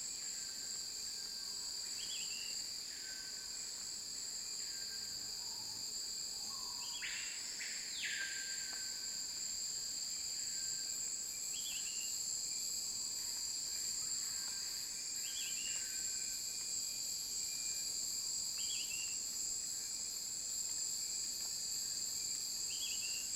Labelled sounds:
Tiny Tyrant-Manakin (Tyranneutes virescens)
- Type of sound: song